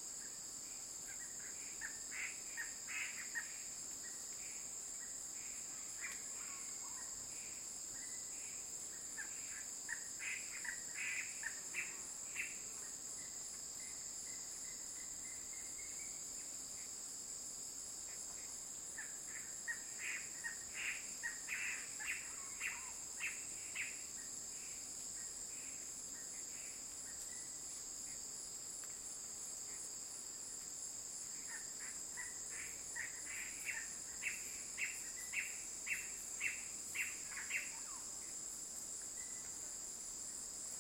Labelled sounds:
Grey Antbird (Cercomacra cinerascens)
- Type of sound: song